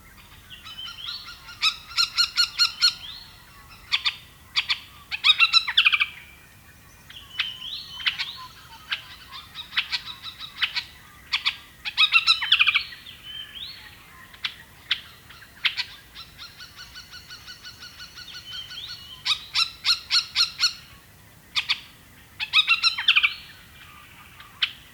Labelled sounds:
Purple-gaped Honeyeater (Lichenostomus cratitius)